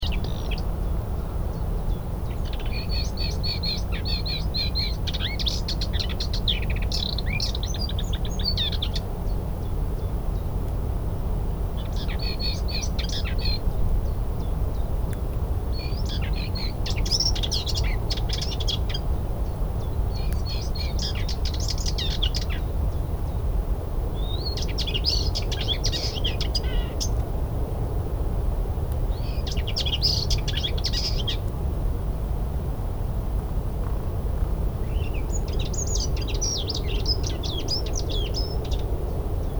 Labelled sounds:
Eastern Subalpine Warbler (Curruca cantillans)
- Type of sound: song
- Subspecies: cantillans
- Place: Rovereto, Provincia di Trento, Trentino-Alto Adige, Italy
- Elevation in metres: 750
- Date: 2019-05-01 09:40